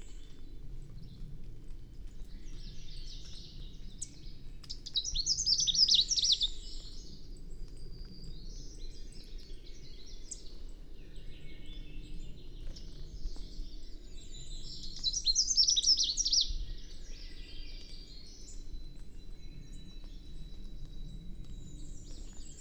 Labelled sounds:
Canada Warbler (Cardellina canadensis)
- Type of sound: song